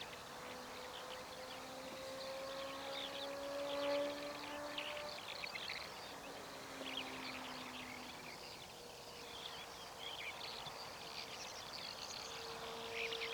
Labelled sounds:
Calandra Lark (Melanocorypha calandra)